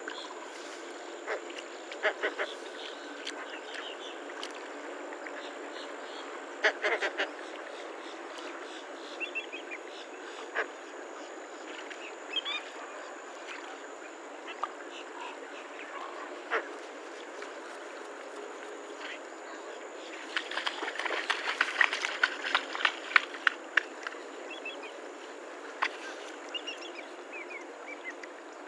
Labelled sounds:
Roseate Spoonbill (Platalea ajaja)
- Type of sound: call